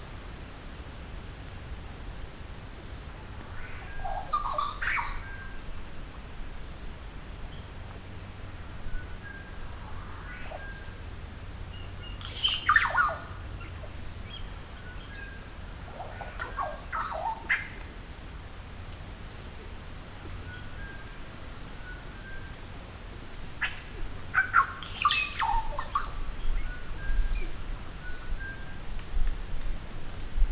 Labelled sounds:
Yellow-rumped Cacique (Cacicus cela)
- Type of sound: song